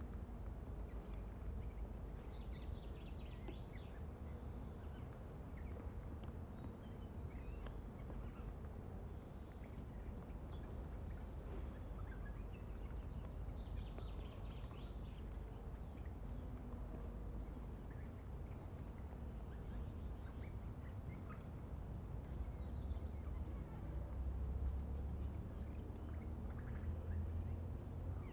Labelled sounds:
Eurasian Jay (Garrulus glandarius)